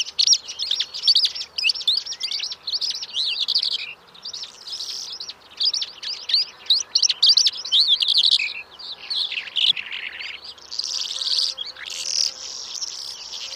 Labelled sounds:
Calandra Lark (Melanocorypha calandra)
- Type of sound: song